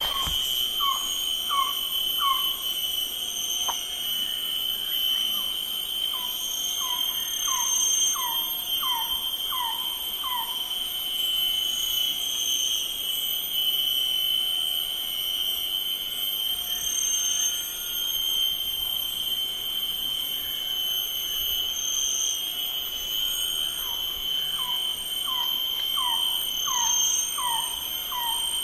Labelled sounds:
Red-naped Trogon (Harpactes kasumba)
- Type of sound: song
- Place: Panti Bird Sanctuary, Johor, Malaysia
- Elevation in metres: 30
- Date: 2014-07-20 10:30